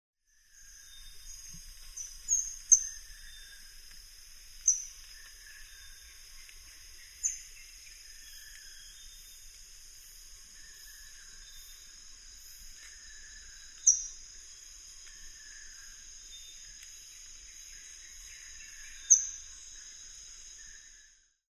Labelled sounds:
African Dwarf Kingfisher (Ispidina lecontei)
- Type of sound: call
- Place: Royal Mile Budongo forest, Uganda
- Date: 2022-06-19 09:00